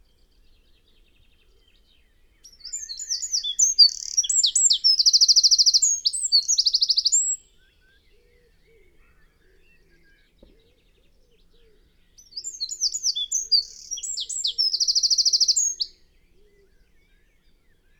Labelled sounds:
Eurasian Wren (Troglodytes troglodytes)
- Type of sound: song
- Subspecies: troglodytes
- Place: Ryedale District (near West Lutton), North Yorkshire, England, United Kingdom
- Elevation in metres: 100
- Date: 2020-06-22 07:26